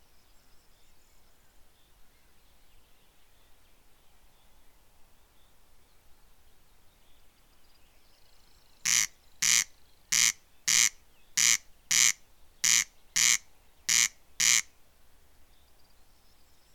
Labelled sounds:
Corn Crake (Crex crex)
- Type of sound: song